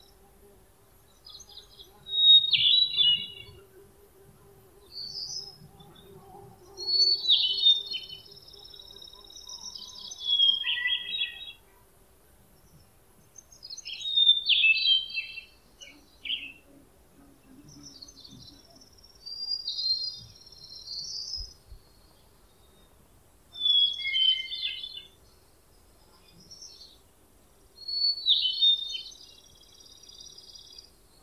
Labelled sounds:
Hermit Thrush (Catharus guttatus)
- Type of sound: song
- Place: White Salmon, Klickitat County, Washington, United States
- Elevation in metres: 650
- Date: 2018-06-20 09:30